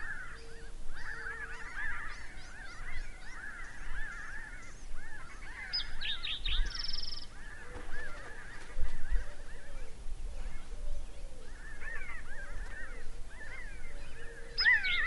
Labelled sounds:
Pinyon Jay (Gymnorhinus cyanocephalus)
- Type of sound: song